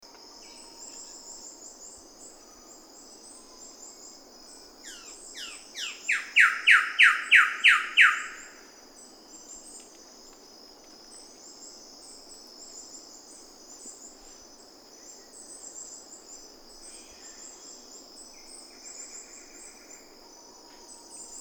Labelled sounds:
Wilson's Bird-of-paradise (Diphyllodes respublica)
- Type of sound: song
- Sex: male
- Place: Selat Sagawin, Batanta, Raja Ampat, West Papua, Indonesia
- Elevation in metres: 340
- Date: 2013-07-31 07:33
- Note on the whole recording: Same male as XC163283, XC163284, XC163285